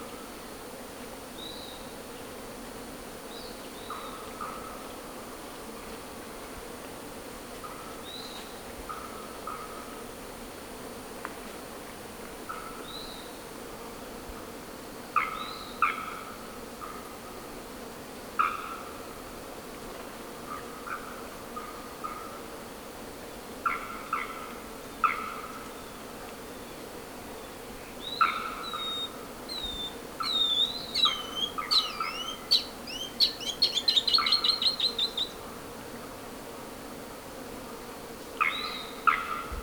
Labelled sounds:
Crescent-chested Puffbird (Malacoptila striata)
- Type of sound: song